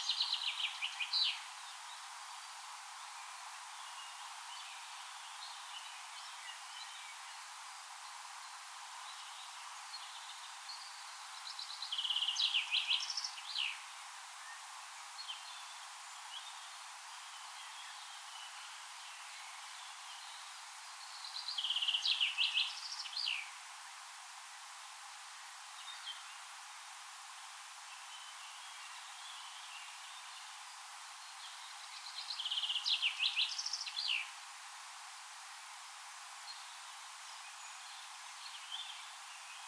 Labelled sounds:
Common Chaffinch (Fringilla coelebs)
- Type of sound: song